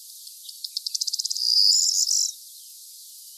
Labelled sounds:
Corn Bunting (Emberiza calandra)
- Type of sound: song
- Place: Sévérac-le-Château, Aveyron, Midi-Pyrénées, France
- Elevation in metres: 700
- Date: 2013-06-22 12:30